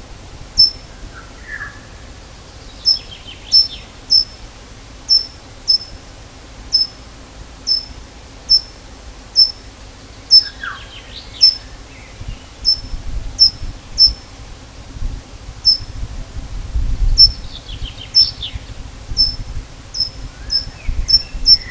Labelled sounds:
Short-toed Treecreeper (Certhia brachydactyla)
- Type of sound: call